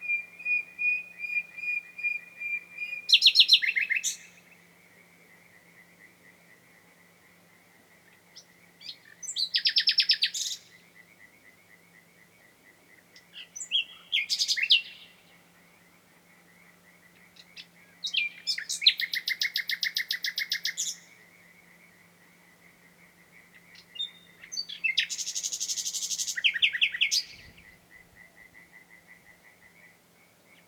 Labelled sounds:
Common Nightingale (Luscinia megarhynchos)
- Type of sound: song